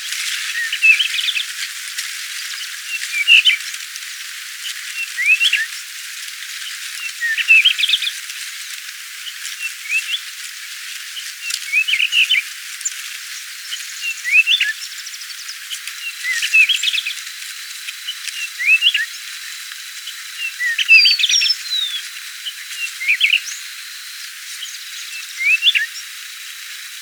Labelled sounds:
Cape Robin-Chat (Cossypha caffra)
- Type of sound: song